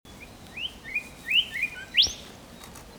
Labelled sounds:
Western Whistler (Pachycephala fuliginosa)